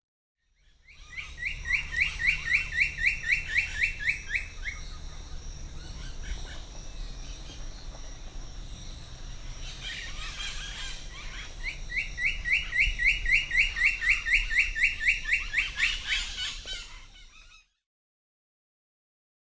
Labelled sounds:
Cocoa Woodcreeper (Xiphorhynchus susurrans)
- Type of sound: call, song
- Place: Bocana de Puriscal, San José, Costa Rica
- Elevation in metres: 650
- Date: 2019-04-04 16:30